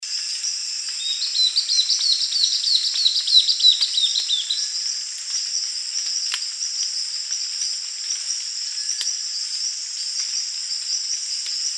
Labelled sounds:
Spot-backed Antbird (Hylophylax naevius)
- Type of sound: song
- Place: Cristalino Jungle Lodge, MT, Brazil
- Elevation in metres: 260
- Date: 2003-12-01 06:06
- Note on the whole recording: seasonally flooded forest beside river